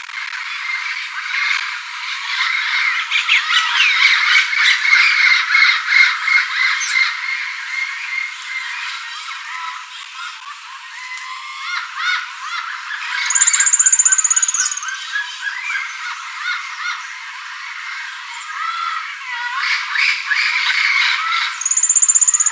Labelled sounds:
Olivaceous Piculet (Picumnus olivaceus)
- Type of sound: song